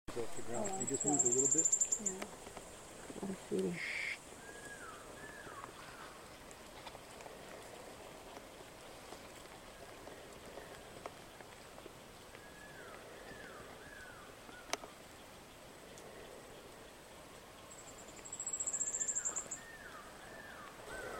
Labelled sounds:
Appert's Tetraka (Xanthomixis apperti)
- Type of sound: call
- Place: Zombitse-Vohibasia National Park, Madagascar
- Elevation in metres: 800
- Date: 2013-11-16 11:00
- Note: Two birds low down in the forest understorey, sometimes on the sandy ground